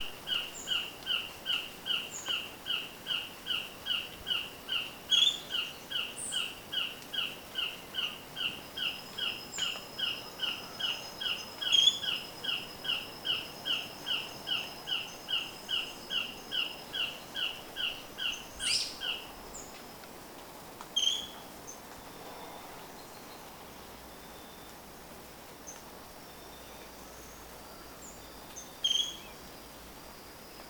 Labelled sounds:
Choco Tapaculo (Scytalopus chocoensis)
- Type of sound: song
- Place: Reserva Natural río Ñambí, Vereda el Barro, Altaquer, Barbacoas, Nariño., Colombia
- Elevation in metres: 1300
- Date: 2014-01-28 07:44
- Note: Distance: 20 m to mic. ID accurancy: 100%. Habitat: Low montane rain forest. Code: NAMBI _1505. TASCAM DR 100 MKII with Sennheiser ME 66